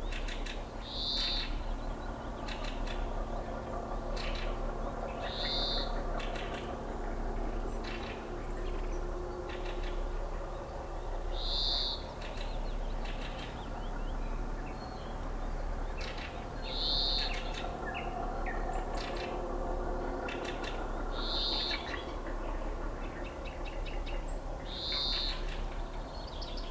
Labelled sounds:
European Greenfinch (Chloris chloris)